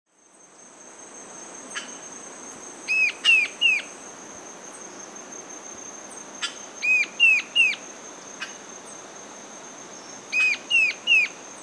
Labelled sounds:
Peruvian Warbling Antbird (Hypocnemis peruviana)
- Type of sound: call
- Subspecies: saturata
- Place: ACM Riberas del Zamora, Limón Indanza, Morona Santiago, Ecuador
- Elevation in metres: 1100
- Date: 2014-03-27 17:30